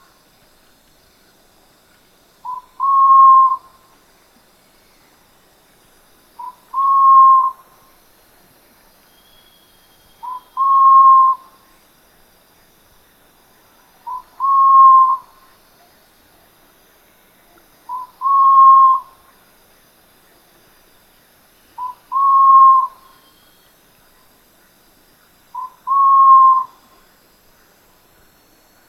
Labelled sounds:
Sapphire Quail-Dove (Geotrygon saphirina)
- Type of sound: song